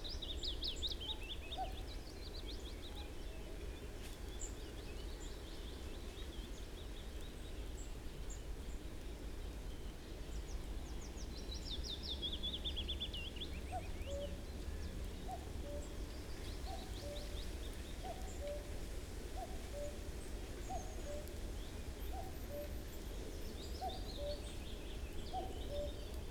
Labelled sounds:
Common Cuckoo (Cuculus canorus)
- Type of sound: song